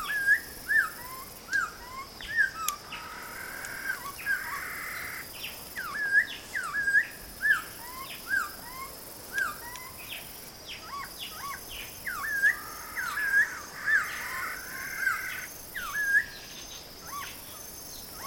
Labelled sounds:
Chestnut-backed Laughingthrush (Pterorhinus nuchalis)